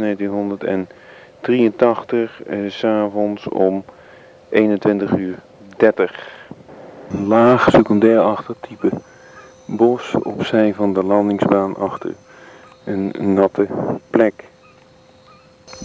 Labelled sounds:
Painted Ant-nest Frog (Lithodytes lineatus)